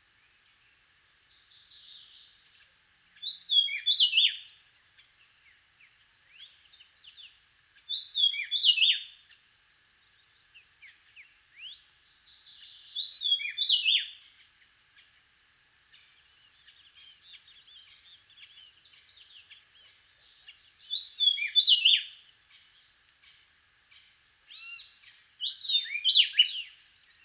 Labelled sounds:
Spot-breasted Wren (Pheugopedius maculipectus)
- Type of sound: song